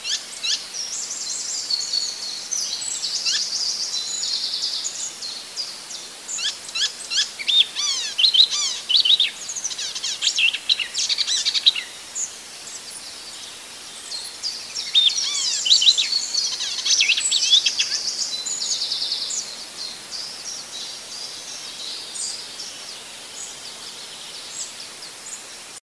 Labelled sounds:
Icterine Warbler (Hippolais icterina)